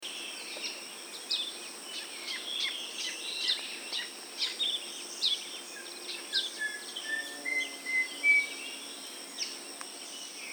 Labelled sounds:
Cinnamon-tailed Fantail (Rhipidura fuscorufa)
- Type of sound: call, song
- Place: Babar, inland from Tepa, Maluku, Indonesia
- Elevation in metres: 50
- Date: 2013-10-27 06:15
- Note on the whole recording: Same bird as on XC161447